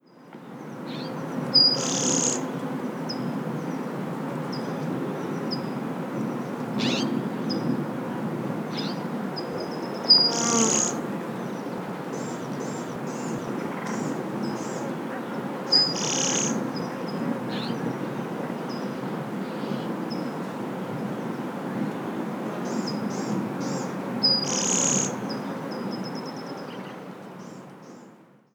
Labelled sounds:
Spotted Towhee (Pipilo maculatus)
- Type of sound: song
- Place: California (near Greenfield), Monterey County, California, United States
- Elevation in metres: 650
- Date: 2017-04-23 11:21